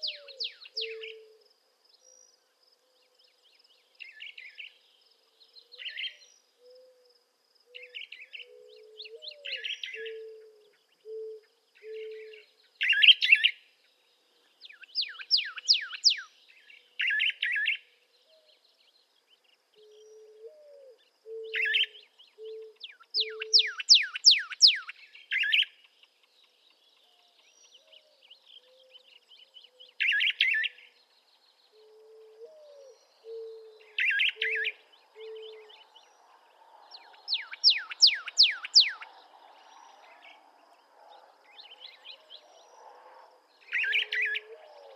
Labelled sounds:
Pyrrhuloxia (Cardinalis sinuatus)
- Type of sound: song